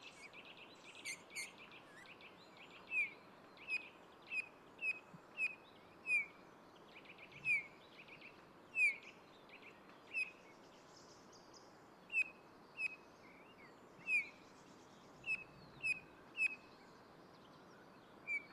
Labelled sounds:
Eurasian Bullfinch (Pyrrhula pyrrhula)
- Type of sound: song